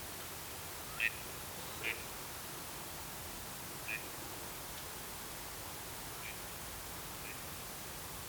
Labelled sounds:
Gadwall (Mareca strepera)
- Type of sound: flight call
- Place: Amersfoort, Amersfoort, Utrecht, Netherlands
- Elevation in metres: 30
- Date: 2019-08-29 22:24
- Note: possibly Mareca strepera?